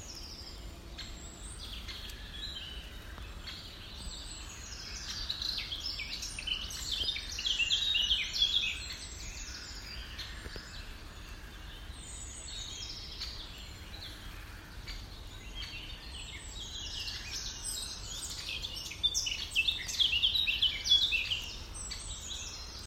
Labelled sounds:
Eurasian Blackcap (Sylvia atricapilla)
- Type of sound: song